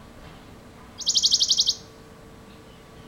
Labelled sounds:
Western Bonelli's Warbler (Phylloscopus bonelli)
- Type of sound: song
- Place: Vallorbe, Jura-Nord vaudois, Vaud, Switzerland
- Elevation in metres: 800
- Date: 2013-06-14 12:00
- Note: Soundtrack posted as recorded